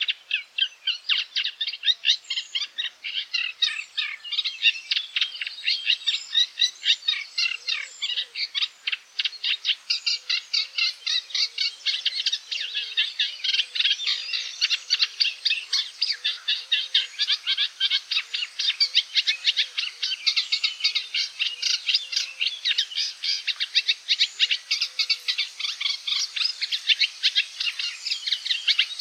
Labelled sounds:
Eurasian Reed Warbler (Acrocephalus scirpaceus)
- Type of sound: song